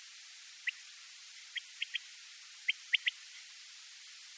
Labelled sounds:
Common Quail (Coturnix coturnix)
- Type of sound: nocturnal flight call
- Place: Bremerhaven, Bremen, Germany
- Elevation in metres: 10
- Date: 2021-05-12 01:00